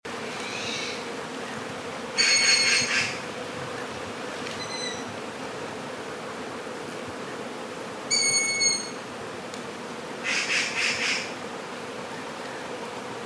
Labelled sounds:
Long-eared Owl (Asio otus)
- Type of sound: call
- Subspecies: otus
- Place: Fujin Hei Yupao National Wetlands Park, Heilongjiang, China
- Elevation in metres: 60
- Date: 2012-07-04 12:35